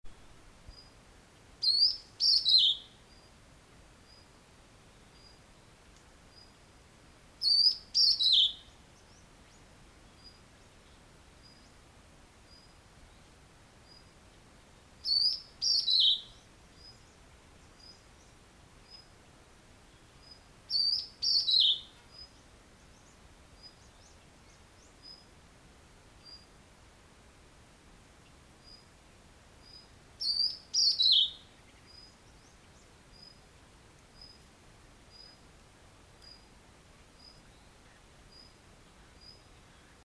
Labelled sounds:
Steere's Liocichla (Liocichla steerii)
- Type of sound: song
- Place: Yushan National Park, Nanxi Log Trail, Taiwan
- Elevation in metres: 2300
- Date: 2009-06-10 10:50